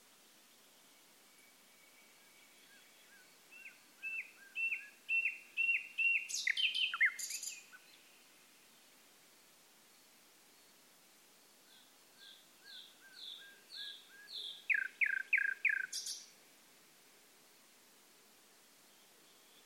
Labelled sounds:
Common Nightingale (Luscinia megarhynchos)
- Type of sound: song